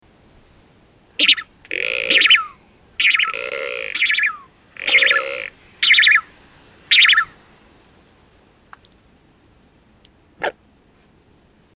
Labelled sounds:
Falkland Steamer Duck (Tachyeres brachypterus)
- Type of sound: call
- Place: Carcass Island, Falkland Islands, United Kingdom
- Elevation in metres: 10
- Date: 2015-02-07 16:00
- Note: natural vocalization; calls from a different pair of birds than in XC254305, on the same beach